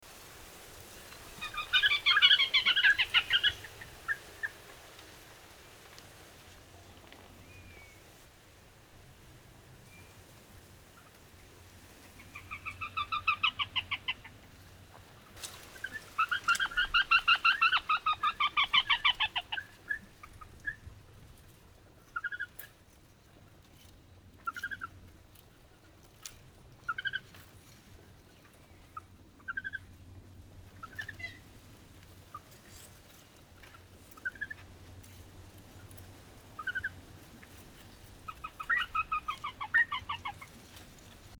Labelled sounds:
Australian Crake (Porzana fluminea)
- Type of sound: call
- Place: Fivebough Wetlands, Leeton, New South Wales, Australia
- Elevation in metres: 130
- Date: 2016-01-12 11:00